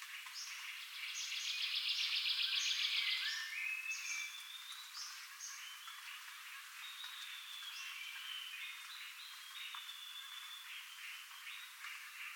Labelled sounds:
Evergreen Forest Warbler (Bradypterus lopezi)
- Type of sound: song